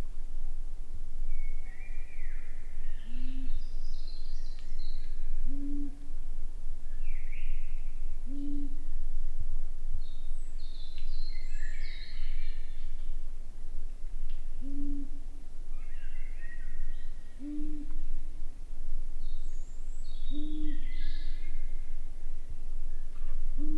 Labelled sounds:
Long-eared Owl (Asio otus)
- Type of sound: song